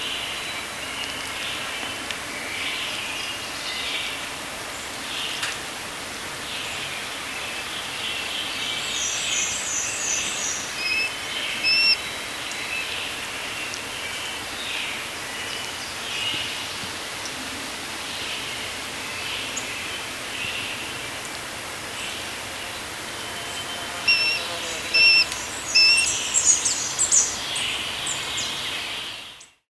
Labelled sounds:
Sharp-shinned Hawk (Accipiter striatus)
- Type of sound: call